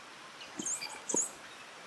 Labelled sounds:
Swallow Tanager (Tersina viridis)
- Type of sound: call
- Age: adult
- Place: Itauçu, Fazenda Serrinha-Goiás, Brazil
- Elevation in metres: 850
- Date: 2022-07-07 7:41